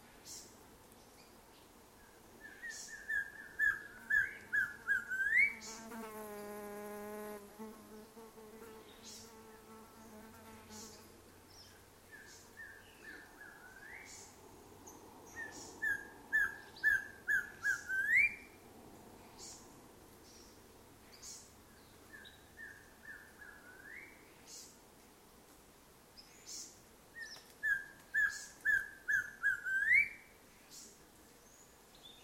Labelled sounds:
Watkins's Antpitta (Grallaria watkinsi)
- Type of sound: song